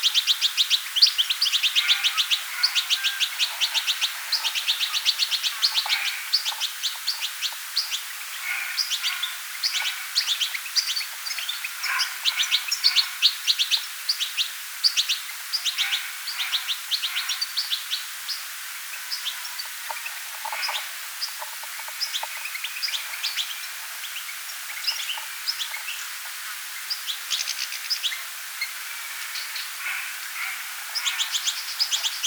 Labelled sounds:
European Goldfinch (Carduelis carduelis)
- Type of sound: call
- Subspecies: parva
- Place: Serra de Tramuntana (near Puigpunyent), Illes Balears, Illes Balears, Spain
- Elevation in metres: 380
- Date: 2018-08-04 08:00
- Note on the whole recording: calls of a small flock of birds